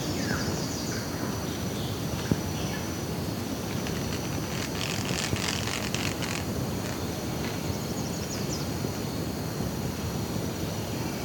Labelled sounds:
Scarlet-banded Barbet (Capito wallacei)
- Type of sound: call
- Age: adult
- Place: Plataforma, San Martin, Peru
- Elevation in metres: 1600
- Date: 2013-06-27 10:30